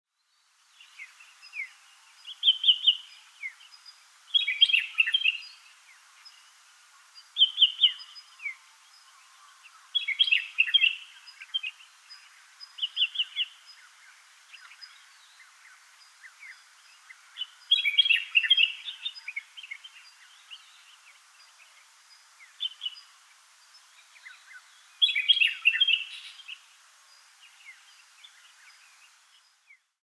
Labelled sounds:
Brown-breasted Bulbul (Pycnonotus xanthorrhous)
- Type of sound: call, song
- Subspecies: xanthorrhous
- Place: Heilongtan Park, Lijiang, Yunnan, China
- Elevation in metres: 2400
- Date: 2021-07-09 08:00